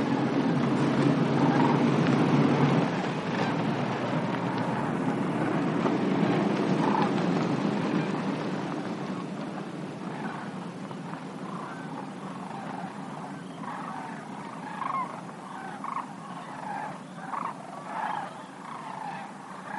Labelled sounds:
Sandhill Crane (Antigone canadensis)
- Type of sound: call